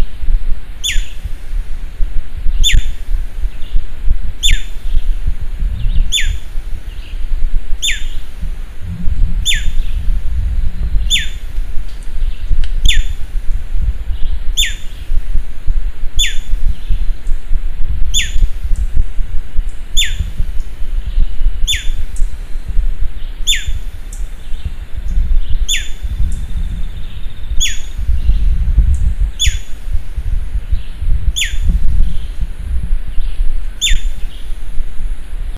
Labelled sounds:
Russet-winged Spadebill (Platyrinchus leucoryphus)
- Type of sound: call